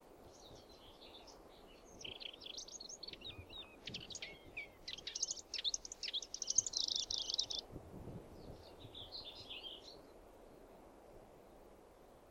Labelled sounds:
Eastern Subalpine Warbler (Curruca cantillans)
- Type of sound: song
- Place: Kilnsea, East Riding of Yorkshire, England, United Kingdom
- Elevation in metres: 3
- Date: 2014-05-20 16:30